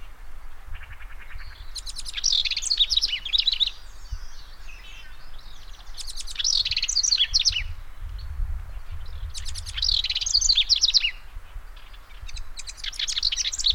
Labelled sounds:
House Wren (Troglodytes aedon)
- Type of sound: song